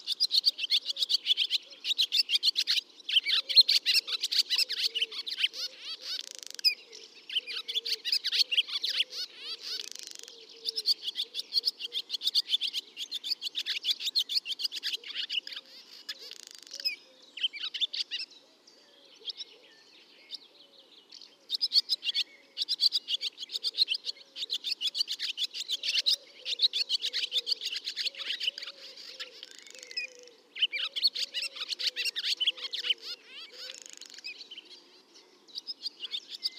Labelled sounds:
Barn Swallow (Hirundo rustica)
- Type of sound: song